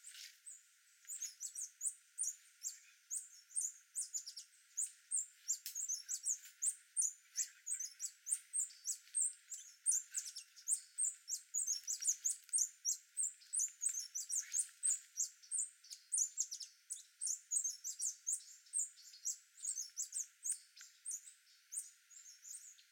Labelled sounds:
Stripe-throated Hermit (Phaethornis striigularis)
- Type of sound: song